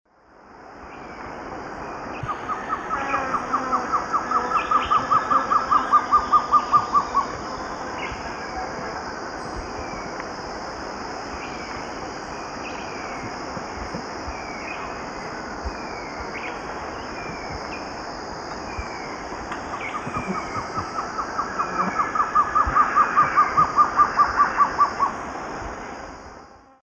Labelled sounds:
Blue-crowned Trogon (Trogon curucui)
- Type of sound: song
- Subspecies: peruvianus
- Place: Napo: Tena, Ecuador
- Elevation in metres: 500
- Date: 1998-12-07